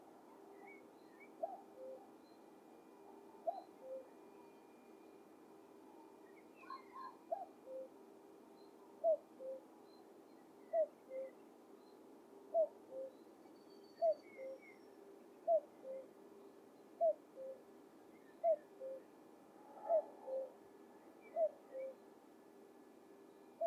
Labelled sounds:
Common Cuckoo (Cuculus canorus)
- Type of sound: song
- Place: Gmina Podegrodzie (near Podrzecze), nowosądecki, Małopolskie, Poland
- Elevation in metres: 300
- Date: 2022-05-10 18:00